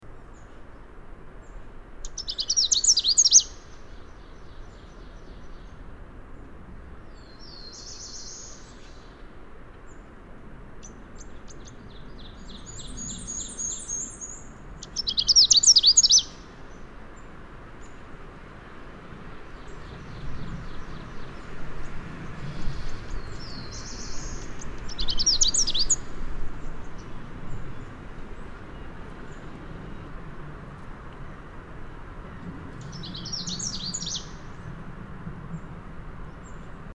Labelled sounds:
Canada Warbler (Cardellina canadensis)
- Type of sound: song
- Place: Lancy Brook Wetlands Brookline / Mason, Hillsborough County, New Hampshire, United States
- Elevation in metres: 110
- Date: 2019-05-11 09:00